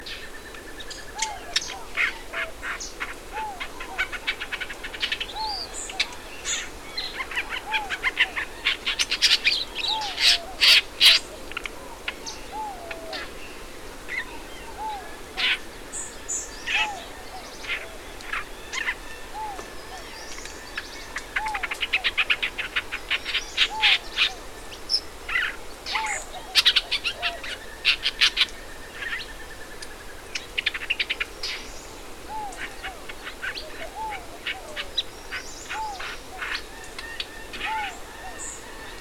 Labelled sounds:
Inca Dove (Columbina inca)
- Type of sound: song
- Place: Boca del Cielo, Chiapas, Mexico
- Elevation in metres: 0
- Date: 2001-03-17 11:00
- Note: ID certainty 100%. (Archiv. tape 123 side B track 50 seq. A)